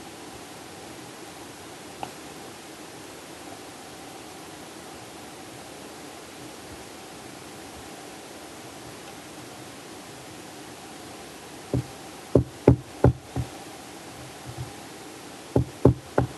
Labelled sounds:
Black Woodpecker (Dryocopus martius)
- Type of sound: drumming